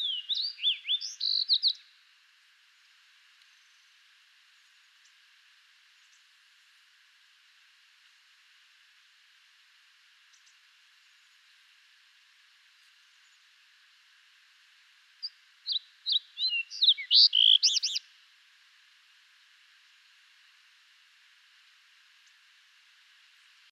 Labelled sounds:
Slate-colored Fox Sparrow (Passerella schistacea)